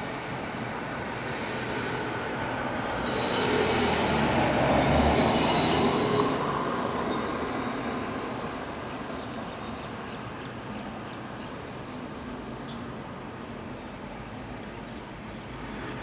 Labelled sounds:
Common Myna (Acridotheres tristis)